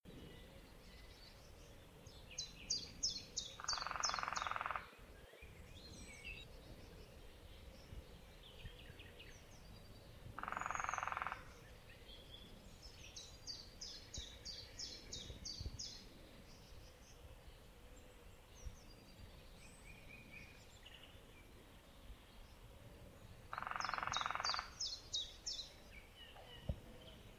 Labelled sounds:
Lesser Spotted Woodpecker (Dryobates minor)
- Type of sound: drumming
- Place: Arrondissement de Poitiers (near Ligugé), Vienne, Nouvelle-Aquitaine, France
- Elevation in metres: 120
- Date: 2006-05-07 08:00